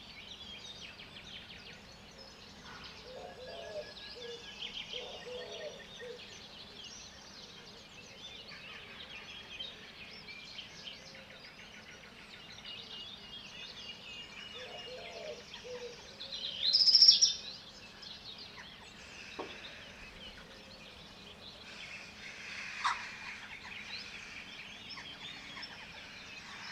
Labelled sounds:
Black Redstart (Phoenicurus ochruros)
- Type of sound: song